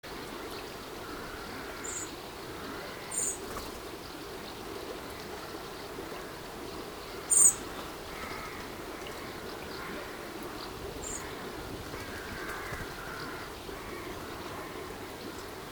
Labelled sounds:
Common Blackbird (Turdus merula)
- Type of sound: call
- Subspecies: aterrimus
- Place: Alushta, Krym, Russian Federation
- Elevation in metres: 160
- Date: 2016-08-05 18:30